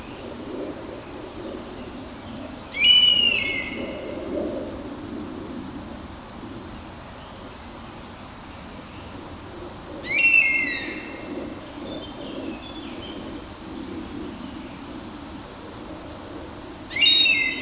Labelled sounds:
European Honey Buzzard (Pernis apivorus)
- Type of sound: call, flight call
- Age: adult
- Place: Arrondissement de Mons (near Hensies), Hainaut, Wallonia, Belgium
- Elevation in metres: 20
- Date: 2023-07-21 11:00
- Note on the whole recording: Adult calling in flight near the nest . HPFilter 500Hz, 6dB